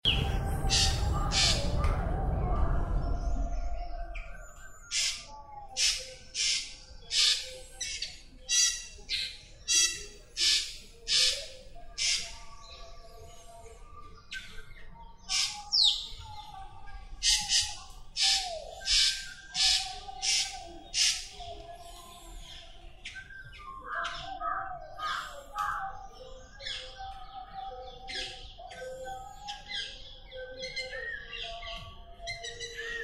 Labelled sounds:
Hair-crested Drongo (Dicrurus hottentottus)
- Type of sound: call
- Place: Dehradun, Dehradun, Uttarakhand, India
- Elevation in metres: 600
- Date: 2013-03-05 07:00